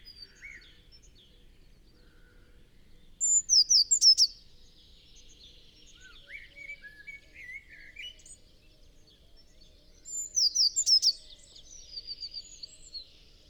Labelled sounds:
Eurasian Blue Tit (Cyanistes caeruleus)
- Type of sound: song